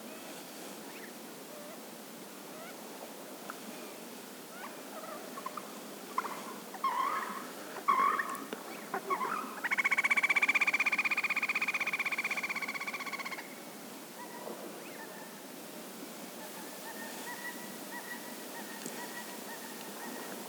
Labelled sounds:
Andean Flicker (Colaptes rupicola)